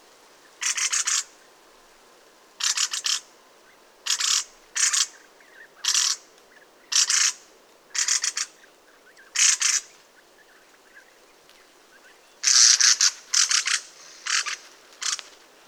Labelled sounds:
Mistle Thrush (Turdus viscivorus)
- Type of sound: call